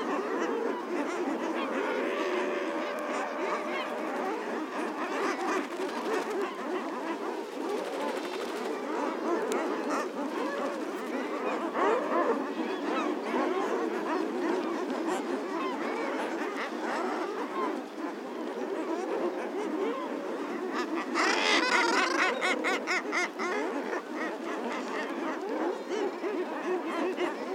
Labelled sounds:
Common Murre (Uria aalge)
- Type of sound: call